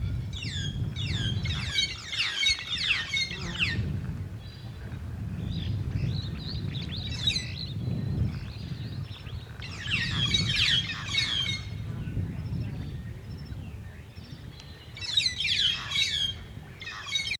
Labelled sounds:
White-headed Buffalo Weaver (Dinemellia dinemelli)
- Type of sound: begging call
- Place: Serengeti, Mara Region, Tanzania
- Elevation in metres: 1500
- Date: 2017-02-14 07:30
- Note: Natural vocalization from three juvenile birds chasing an adult around on the ground for food. Same birds as XC420201